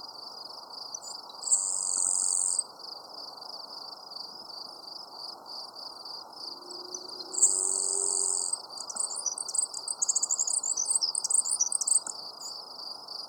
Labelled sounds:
Grasshopper Sparrow (Ammodramus savannarum)
- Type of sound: song
- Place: Crane Wildlife Management Area, Falmouth, Barnstable County, Massachusetts, United States
- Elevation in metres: 20
- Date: 2010-06-25
- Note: This complicated alternate song was repeatedly sung, in shorter or longer versions, by the same individual as XC56892 and XC56894